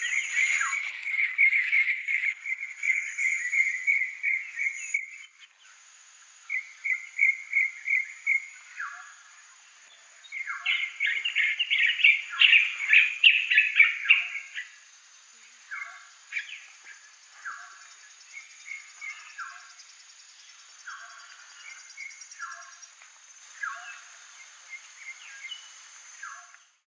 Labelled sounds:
Black-throated Apalis (Apalis jacksoni)
- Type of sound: song